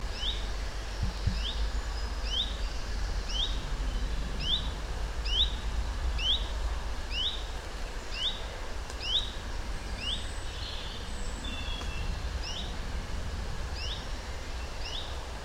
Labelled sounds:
Common Chiffchaff (Phylloscopus collybita)
- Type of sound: call
- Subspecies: collybita
- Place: Bonrepos, Hautes-Pyrénées, Occitanie, France
- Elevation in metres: 500
- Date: 2017-06-03 13:30